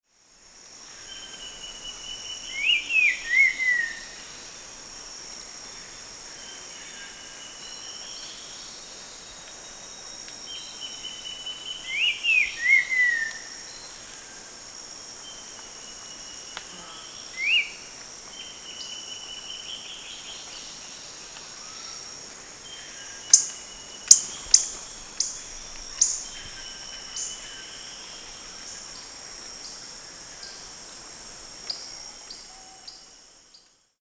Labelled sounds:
Slate-colored Grosbeak (Saltator grossus)
- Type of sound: call, song
- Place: Régina, grande Montagne tortue Bélizon, French Guiana
- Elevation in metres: 300
- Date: 2010-09-22